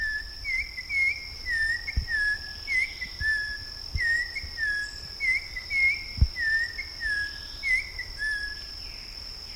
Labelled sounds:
Yellow-backed Oriole (Icterus chrysater)
- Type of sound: song
- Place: Suaita, Santander, Colombia
- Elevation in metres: 1400
- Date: 2003-04-09 9:55